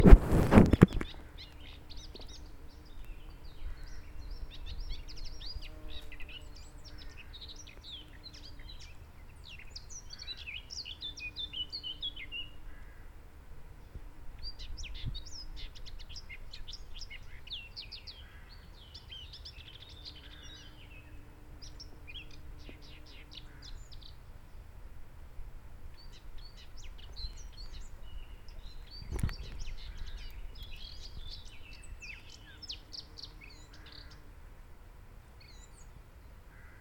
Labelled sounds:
Eurasian Blackcap (Sylvia atricapilla)
- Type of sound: subsong
- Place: Greifswalder Oie, Mecklenburg-Vorpommern, Germany
- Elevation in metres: 10
- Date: 2020-05-28 07:00